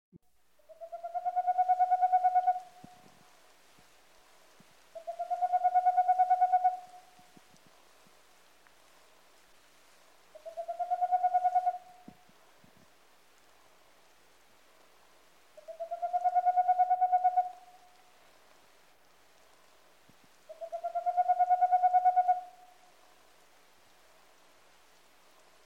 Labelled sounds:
Boreal Owl (Aegolius funereus)
- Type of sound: call
- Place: Okanagan-Similkameen D, Okanagan-Similkameen, British Columbia, Canada
- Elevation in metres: 1600
- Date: 1987-03-12 21:30